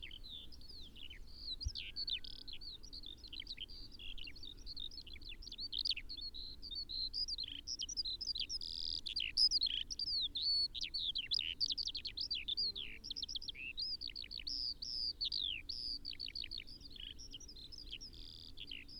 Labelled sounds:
Eurasian Skylark (Alauda arvensis)
- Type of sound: song
- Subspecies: arvensis
- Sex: male
- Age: adult
- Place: Ryedale District, (near West Lutton), North Yorkshire, England, United Kingdom
- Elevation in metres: 100
- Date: 2020-07-08 07:57